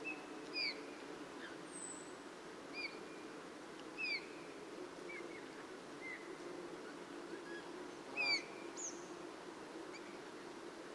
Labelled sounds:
Eurasian Bullfinch (Pyrrhula pyrrhula)
- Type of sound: call